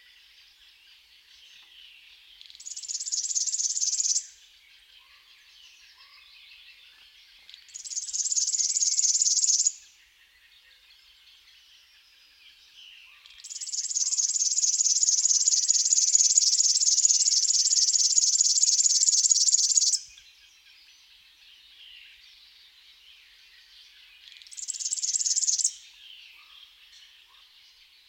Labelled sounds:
River Warbler (Locustella fluviatilis)
- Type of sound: song